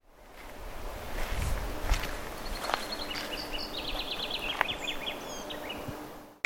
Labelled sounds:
Taiga Flycatcher (Ficedula albicilla)
- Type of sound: song
- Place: Rechka Mishiha village at Baikal Ringing Station, Tankhoy, Irkutsk, Russian Federation
- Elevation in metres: 460
- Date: 2019-05-29 07:00